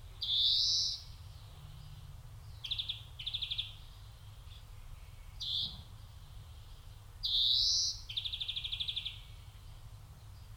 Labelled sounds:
European Greenfinch (Chloris chloris)
- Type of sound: song